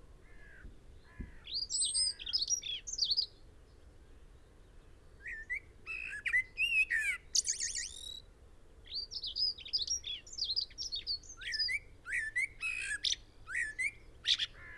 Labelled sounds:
Common Blackbird (Turdus merula)